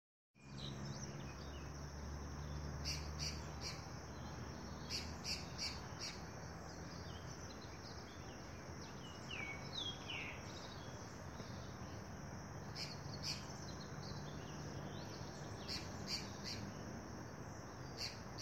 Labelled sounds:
Abyssinian Thrush (Turdus abyssinicus)
- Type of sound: call
- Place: Nairobi, Nairobi County, Kenya
- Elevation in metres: 1800
- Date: 2017-04-27 18:51
- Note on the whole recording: Paused the recording once or twice to avoid background interruptions